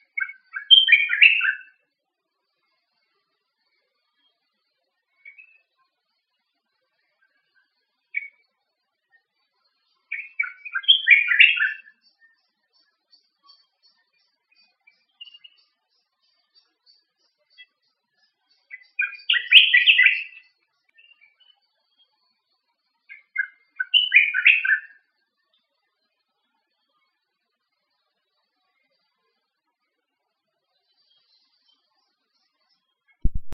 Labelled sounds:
Olive-winged Bulbul (Pycnonotus plumosus)
- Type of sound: song